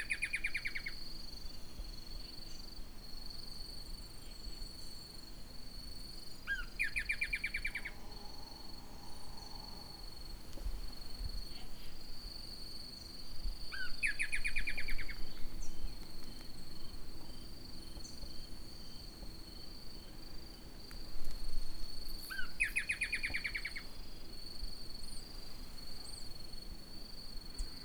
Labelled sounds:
Blackish Antbird (Cercomacroides nigrescens)